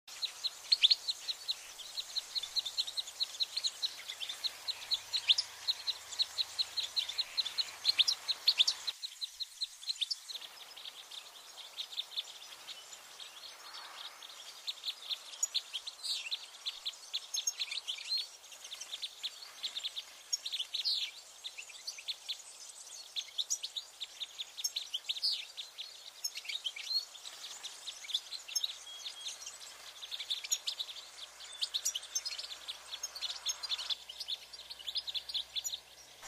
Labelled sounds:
European Goldfinch (Carduelis carduelis)
- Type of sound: call, flight call, subsong
- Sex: female, male
- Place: refugio de la serpiente, estepa, Sevilla, Andalucía, Spain
- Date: 2015-12-21